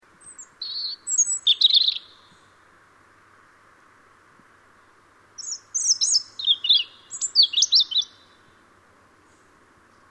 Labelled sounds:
European Robin (Erithacus rubecula)
- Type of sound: song
- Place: Torrent de l'Illa, Montserrat, Catalunya, Spain
- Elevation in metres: 600
- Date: 2011-11-20 17:32